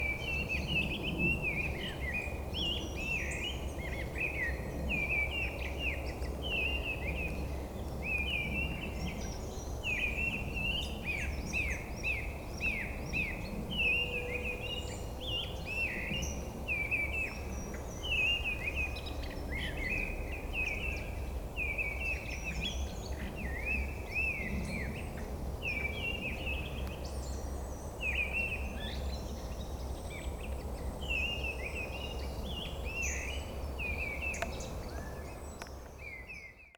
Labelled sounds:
Mistle Thrush (Turdus viscivorus)
- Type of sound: song
- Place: Arrondissement de Poitiers (near Ligugé), Vienne, Nouvelle-Aquitaine, France
- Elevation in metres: 120
- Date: 2011-02-26 09:30